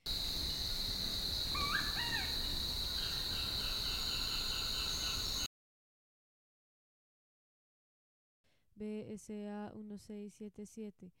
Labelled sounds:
Scaly-breasted Woodpecker (Celeus grammicus)
- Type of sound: song
- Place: Caquetá, Solano, PNN Chiribiquete, Mesay Alto, Colombia
- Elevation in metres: 350
- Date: 2000-01-01